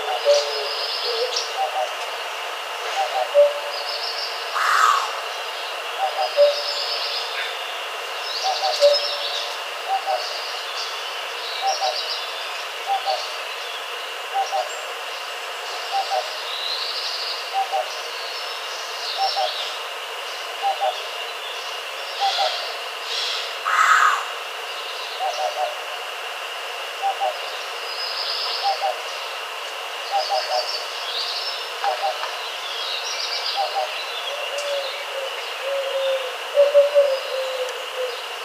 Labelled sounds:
Eurasian Hoopoe (Upupa epops)